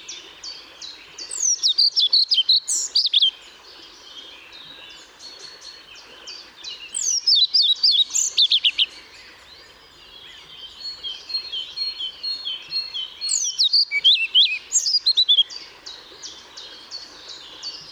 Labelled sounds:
European Pied Flycatcher (Ficedula hypoleuca)
- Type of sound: song